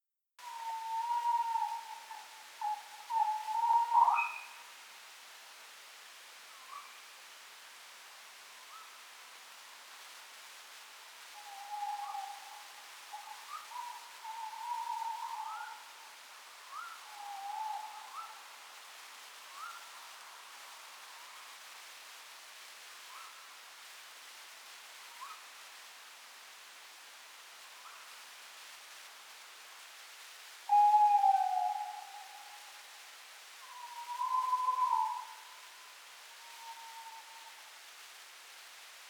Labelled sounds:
Tawny Owl (Strix aluco)
- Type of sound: call, song, female call, male song
- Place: Wald FMNord, bei Hagenheim, Landsberg am Lech, Oberbayern, Bayern, Germany
- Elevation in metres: 650
- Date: 2021-04-04 05:29